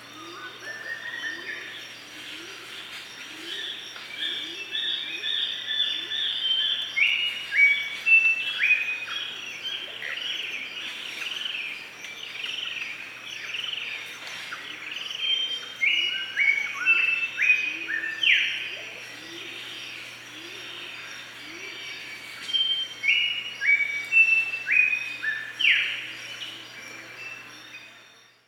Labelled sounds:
Grey Whistler (Pachycephala simplex)
- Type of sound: song